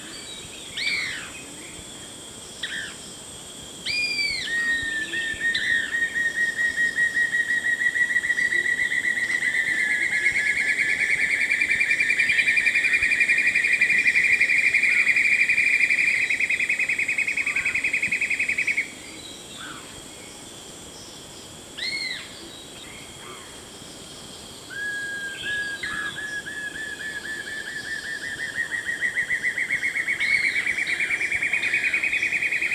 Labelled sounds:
Black-and-yellow Broadbill (Eurylaimus ochromalus)
- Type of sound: call, song
- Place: Bukit Teresek, Malaysia National Park (near Kuala Tahan), Pahang, Malaysia
- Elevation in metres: 320
- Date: 1984-05-01 10:00